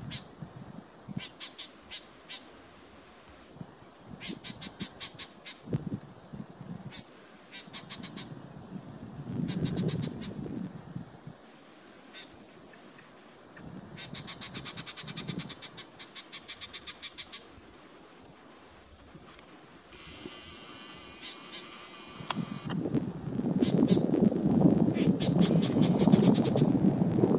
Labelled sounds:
Yemen Warbler (Curruca buryi)
- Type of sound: call